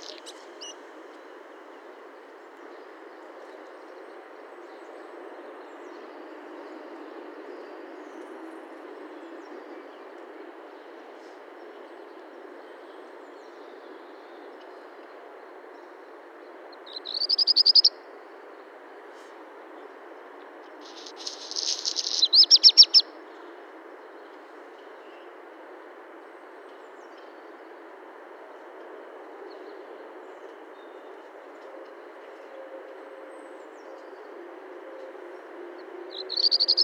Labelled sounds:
Black Redstart (Phoenicurus ochruros)